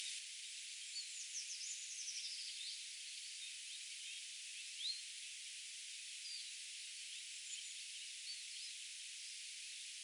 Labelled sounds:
Coal Tit (Periparus ater)
- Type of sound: song
- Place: Siebentischwald, Augsburg, Bavarian Swabia, Bavaria(katta 1), Germany
- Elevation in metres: 500
- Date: 2016-02-12 11:30